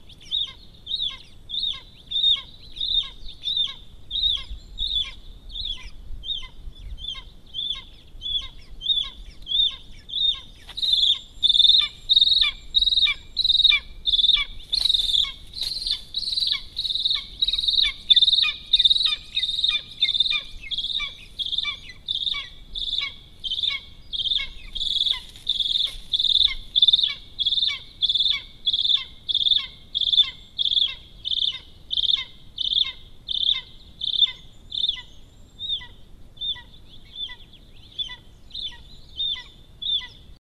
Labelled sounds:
Golden Eagle (Aquila chrysaetos)